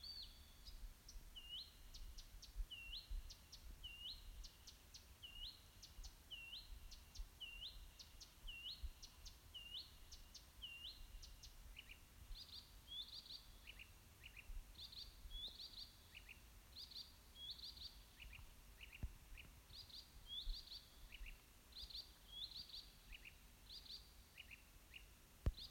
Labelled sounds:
Blyth's Reed Warbler (Acrocephalus dumetorum)
- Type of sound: song